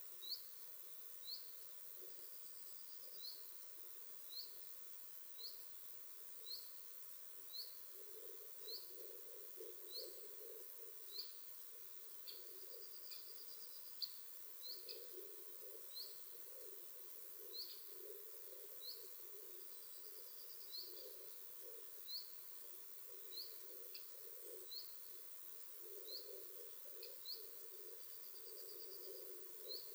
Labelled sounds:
Common Chiffchaff (Phylloscopus collybita)